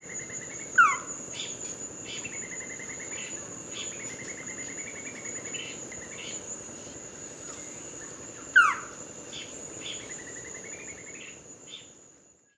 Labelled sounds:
Blue-rumped Pitta (Hydrornis soror)
- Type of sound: song
- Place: Cat Tien National Park, Cochinchina, Vietnam
- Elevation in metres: 70
- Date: 2012-12-31 17:34